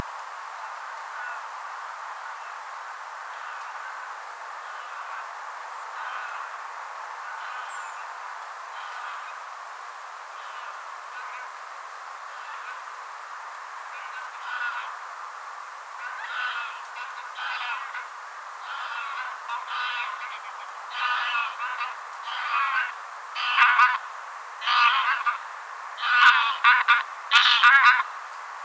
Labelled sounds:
Greylag Goose (Anser anser)
- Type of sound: flight call
- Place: Maarn, Utrechtse Heuvelrug, Utrecht, Netherlands
- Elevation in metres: 10
- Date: 2018-10-28 01:30